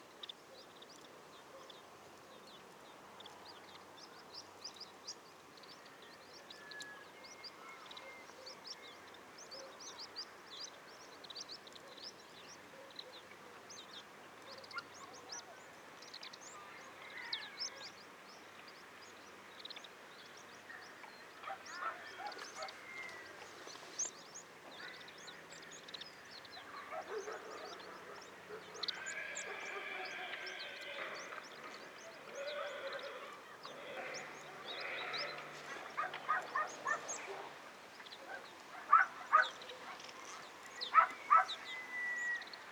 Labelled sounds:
Lapland Longspur (Calcarius lapponicus)